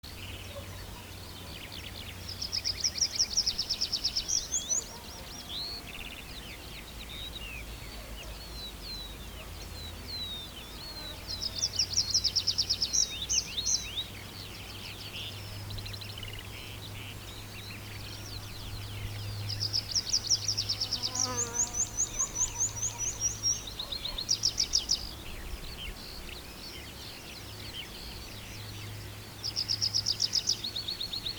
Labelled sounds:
Tree Pipit (Anthus trivialis)
- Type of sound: song
- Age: adult
- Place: Indyrchi, Yantikovsky District, Chuvashia Republic, Russian Federation
- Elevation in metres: 160
- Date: 2022-06-25 04:00